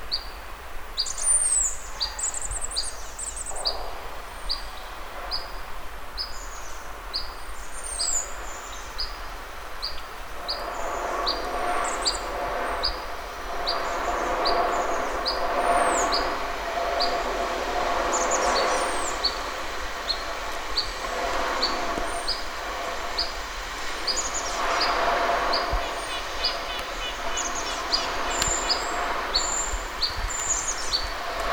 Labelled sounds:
Hammond's Flycatcher (Empidonax hammondii)
- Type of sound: call